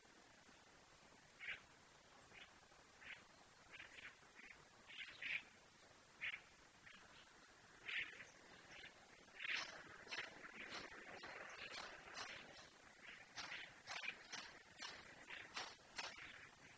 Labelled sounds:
Common Starling (Sturnus vulgaris)